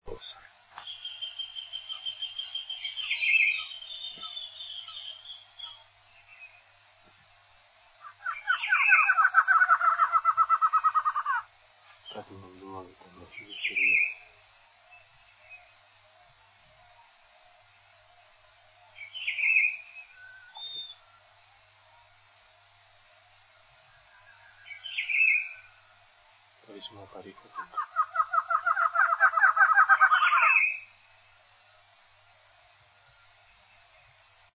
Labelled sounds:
Barred Antshrike (Thamnophilus doliatus)
- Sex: female, male
- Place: Fazenda Baixo da Lasca, Francisco Sá, Minas Gerais, Brazil
- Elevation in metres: 650
- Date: 2002-01-04 10:30